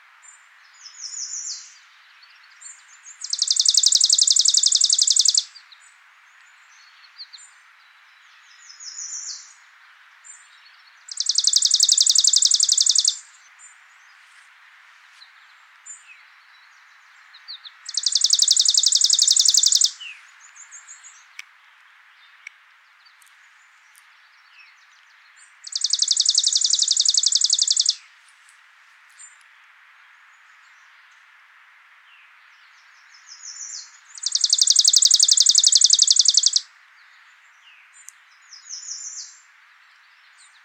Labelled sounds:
Chipping Sparrow (Spizella passerina)
- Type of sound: song